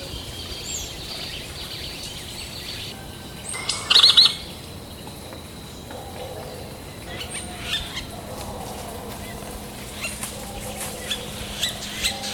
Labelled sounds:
Yellow-fronted Woodpecker (Melanerpes flavifrons)